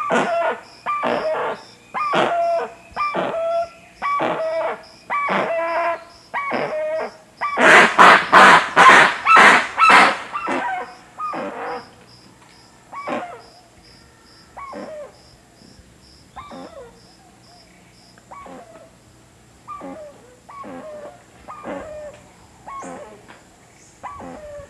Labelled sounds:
Spix's Guan (Penelope jacquacu)
- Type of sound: call